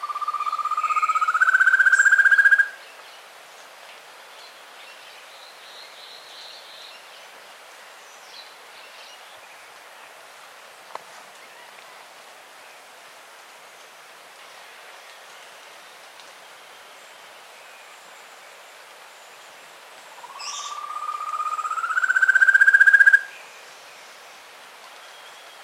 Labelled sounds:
Rufous-tailed Antthrush (Chamaeza ruficauda)
- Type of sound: song